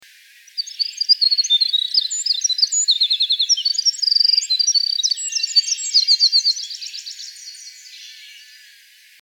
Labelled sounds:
Winter Wren (Troglodytes hiemalis)
- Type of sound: song
- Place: United States Stony River Road, Lake Co., Minnesota, United States
- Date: 2007-06-11 06:20